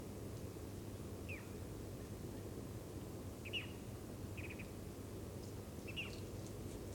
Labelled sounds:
Ruddy Turnstone (Arenaria interpres)
- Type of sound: flight call, nocturnal flight call
- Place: North Norfolk District (near Blakeney), Norfolk, England, United Kingdom
- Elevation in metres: 0
- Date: 2019-05-19 00:49